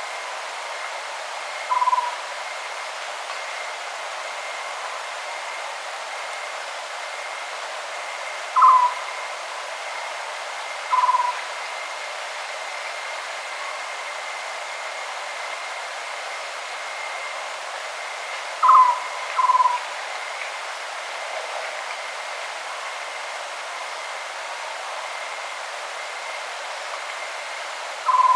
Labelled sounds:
African Scops Owl (Otus senegalensis)
- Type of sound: song